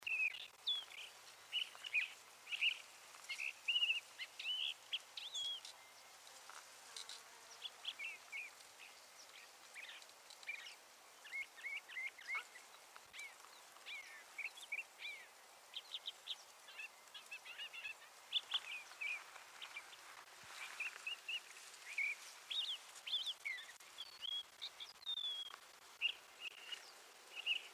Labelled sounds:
Crissal Thrasher (Toxostoma crissale)
- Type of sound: song
- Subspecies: coloradense
- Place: Finney Lake, Calipatria, Imperial County, California, United States
- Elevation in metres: -50
- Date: 1997-03-26
- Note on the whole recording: RPB; some wind problems